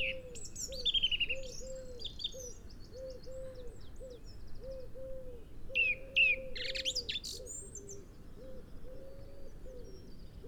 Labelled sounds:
Song Thrush (Turdus philomelos)
- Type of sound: song